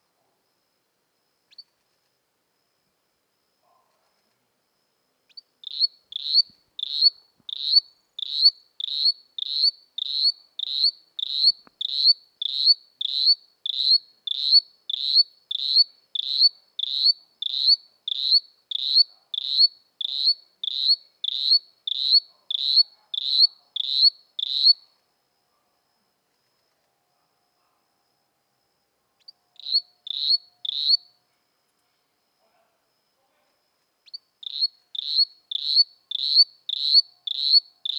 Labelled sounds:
Dalat Bush Warbler (Locustella idonea)
- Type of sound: song